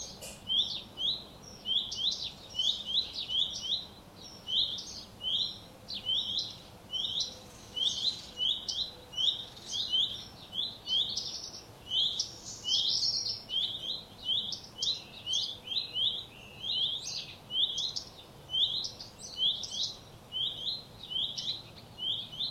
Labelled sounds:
Common Redstart (Phoenicurus phoenicurus)
- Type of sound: alarm call, call
- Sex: female, male
- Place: Poitiers, Vienne, Nouvelle-Aquitaine, France
- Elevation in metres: 100
- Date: 2019-06-01 08:30